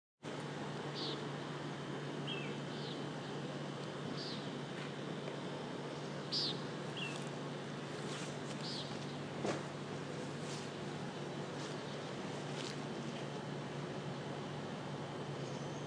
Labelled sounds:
Common Nighthawk (Chordeiles minor)
- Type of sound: flight call
- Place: Independence (near Kennett), Dunklin County, Missouri, United States
- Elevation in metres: 80
- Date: 2015-06-02 21:00
- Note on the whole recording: Heard displaying. Saw him flying around and calling vigorously as part of a mating display